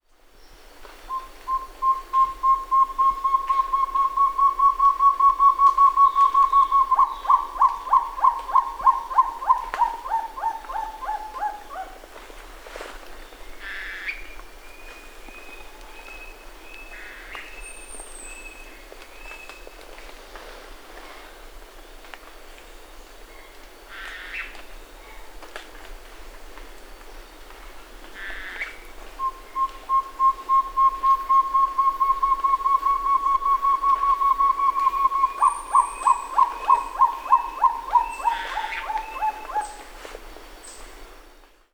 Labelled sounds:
Short-tailed Antthrush (Chamaeza campanisona)
- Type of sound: song
- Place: Wild Sumaco Lodge, Cantón Archidona, Napo, Ecuador
- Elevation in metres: 1500
- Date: 2024-03-05 11:07